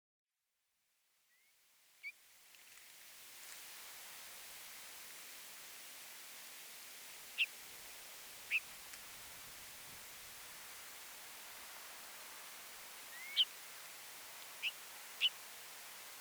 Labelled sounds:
Bar-tailed Lark (Ammomanes cinctura)
- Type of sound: call
- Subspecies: arenicolor
- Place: Foum Zguid, Morocco
- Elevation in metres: 670
- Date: 2014-03-08 14:50
- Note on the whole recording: Foraging flock